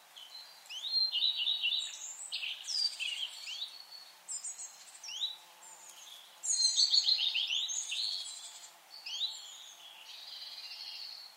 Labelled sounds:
Common Redstart (Phoenicurus phoenicurus)
- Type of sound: song